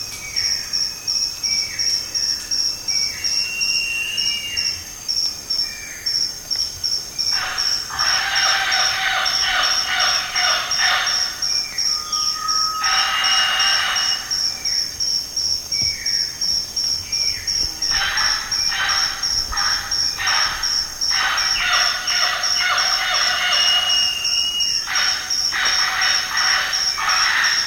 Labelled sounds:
Great Jacamar (Jacamerops aureus)